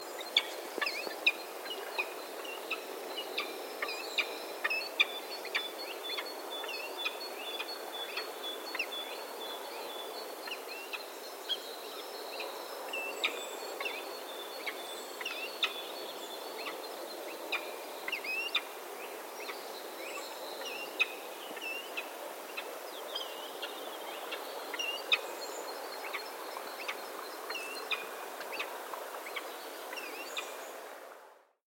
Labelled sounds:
Peregrine Falcon (Falco peregrinus)
- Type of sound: call
- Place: Radelfingen, Aarberg, Bern, Switzerland
- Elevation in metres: 460
- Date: 2018-03-16 13:30